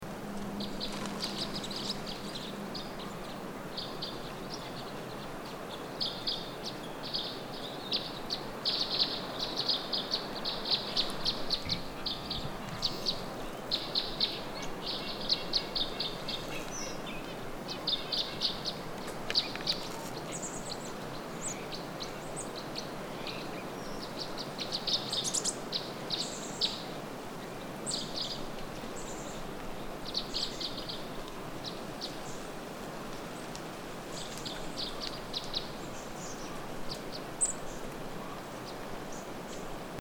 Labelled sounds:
Red Crossbill (Loxia curvirostra)
- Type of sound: call
- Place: Rocky Point Bird Observatory, Metchosin, Vancouver Island, BC, Canada
- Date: 2012-09-01 09:12